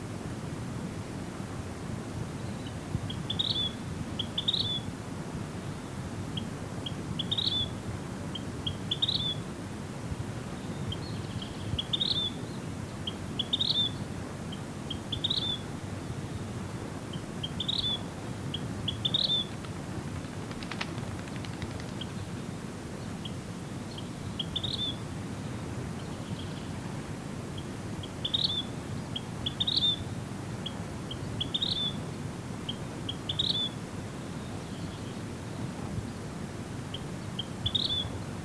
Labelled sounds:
Vermilion Flycatcher (Pyrocephalus obscurus)
- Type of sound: dawn song